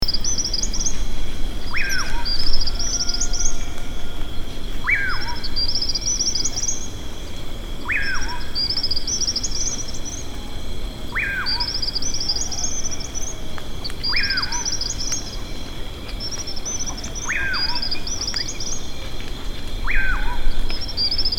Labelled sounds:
Tropical Kingbird (Tyrannus melancholicus)
- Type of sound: dawn song
- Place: Reserva Ecológica de Guapi Açu (REGUA), RJ, Brazil
- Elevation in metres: 30
- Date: 2014-09-24 04:59
- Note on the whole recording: Extended cut of birds singing repetitious sequence around main wetland pond at first light. Signal amplified several dB